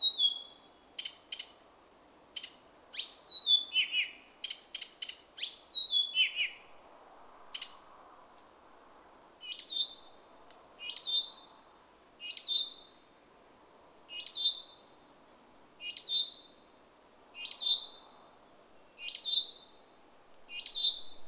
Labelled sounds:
Blyth's Reed Warbler (Acrocephalus dumetorum)